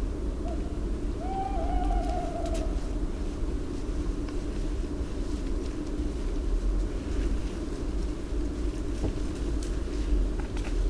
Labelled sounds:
Tawny Owl (Strix aluco)
- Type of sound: song